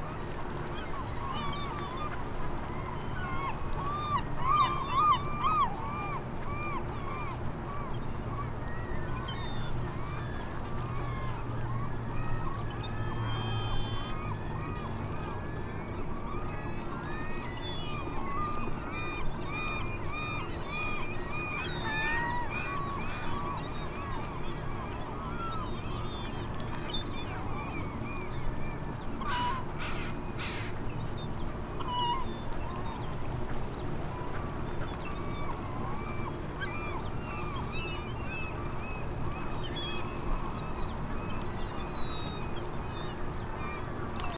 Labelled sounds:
Glaucous-winged Gull (Larus glaucescens)
- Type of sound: call